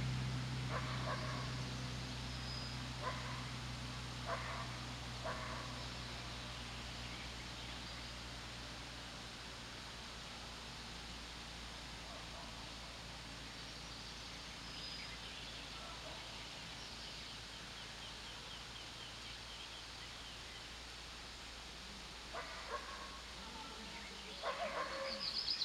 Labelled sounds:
Common Cuckoo (Cuculus canorus)
- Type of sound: song